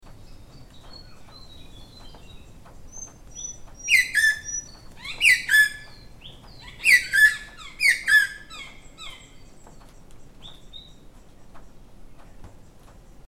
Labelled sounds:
Belford's Melidectes (Melidectes belfordi)
- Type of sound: call
- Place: Enga Province; Kumul Lodge, Papua New Guinea
- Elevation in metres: 2800
- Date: 2018-12-23 11:30
- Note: Recorded in Mount Hagen near Kumul Lodge around 11:00 am. Could it be Belford's Melidetes?